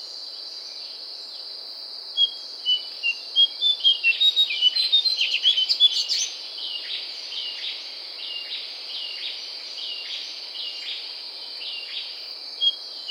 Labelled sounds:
Lesser Shortwing (Brachypteryx leucophris)
- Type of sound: song